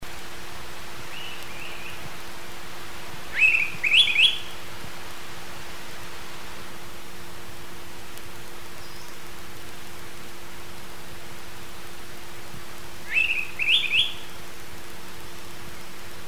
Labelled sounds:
Araripe Manakin (Antilophia bokermanni)
- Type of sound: song
- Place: Missão Velha (Chapada do Araripe), Ceará State, Brazil
- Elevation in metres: 500
- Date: 2005-09-17 10:00